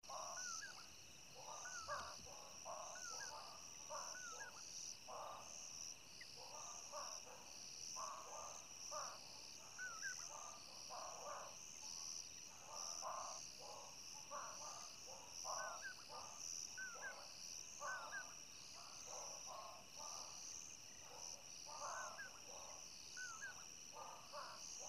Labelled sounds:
Common Poorwill (Phalaenoptilus nuttallii)
- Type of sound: call
- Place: Kickapoo Cavern State Park, Texas, United States
- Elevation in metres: 550
- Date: 2016-04-14 19:30
- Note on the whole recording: Raw recording. Bird calling from hillside across creek valley. Barking Frogs in background